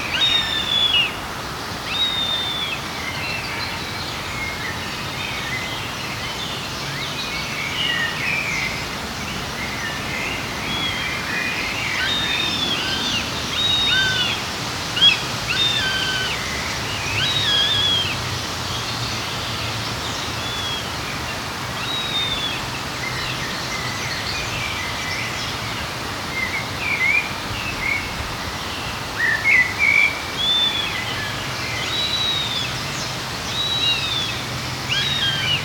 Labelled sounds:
Northern Goshawk (Accipiter gentilis)
- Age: juvenile
- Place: Berlin, Germany
- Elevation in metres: 40
- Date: 2018-06-11 17:28
- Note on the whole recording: Started observation at 16:58. 3 goshawk chicks in nest. Upper parts dark brown, chest speckled, dark head with white throat. They were standing in the nest, but did not leave it. Attempting to flap wings. Mostly silent, but made a series of faint cries for less than 2 minutes. Ended observation at 18:00. No adults seen. Location obscured to protect the nest. Recorded at 60 m. distance with a directional microphone. 100 Hz low-cut filter. Normalized at -3dB. Urban noises